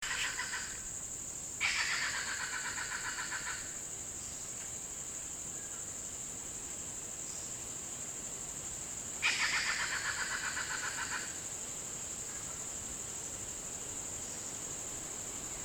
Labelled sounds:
Stork-billed Kingfisher (Pelargopsis capensis)
- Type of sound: alarm call
- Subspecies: capensis
- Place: Weheragolla, Uda Walawa National Park, Sri Lanka
- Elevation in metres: 100
- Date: 2014-10-08 11:30